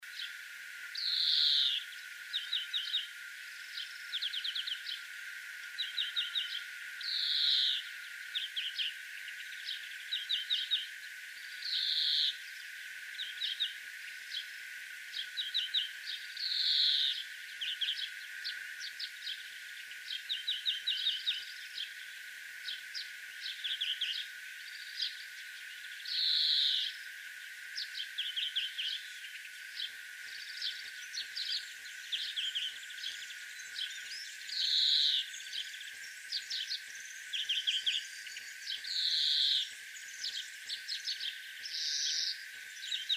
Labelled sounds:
European Greenfinch (Chloris chloris)
- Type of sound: song
- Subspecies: aurantiiventris
- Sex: male
- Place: paseo de san juan de aznalfarache, sevilla, andalucía, Spain
- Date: 2015-04-11